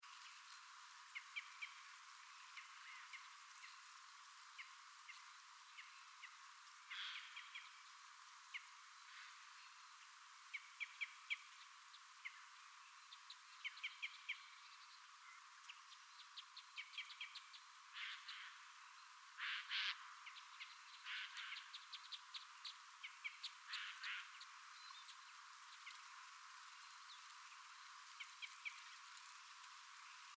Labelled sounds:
Red Crossbill (Loxia curvirostra)
- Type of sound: call, flight call
- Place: Naturpark Stromberg-Heuchelberg, Baden-Württemberg, Germany
- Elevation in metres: 320
- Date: 2014-02-01 10:30
- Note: Type D excitement and flight calls